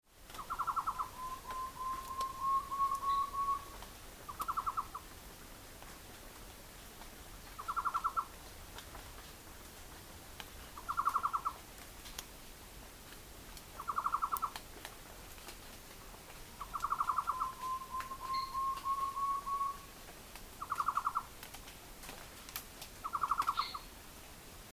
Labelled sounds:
Tepui Antpitta (Myrmothera simplex)
- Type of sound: call, song
- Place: La Escalera, Sierra de Lema, Bolívar, Venezuela
- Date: 2008-08-14